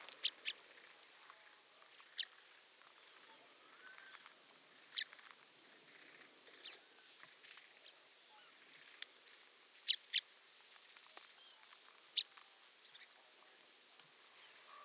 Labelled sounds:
Blyth's Pipit (Anthus godlewskii)
- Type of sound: flight call
- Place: Ögiy, Ulziit, Arkhangai, Mongolia
- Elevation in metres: 1300
- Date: 2022-09-09 08:00